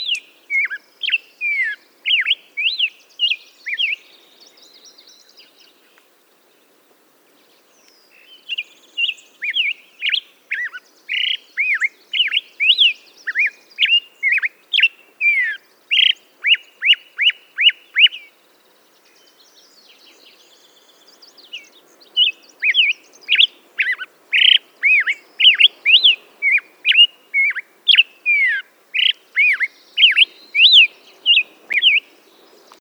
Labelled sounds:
Black-headed Grosbeak (Pheucticus melanocephalus)
- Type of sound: song